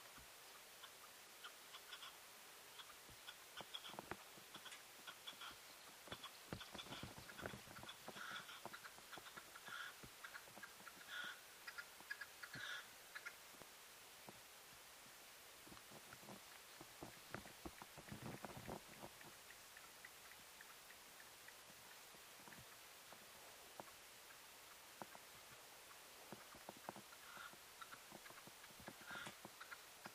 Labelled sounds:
Red-legged Partridge (Alectoris rufa)
- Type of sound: song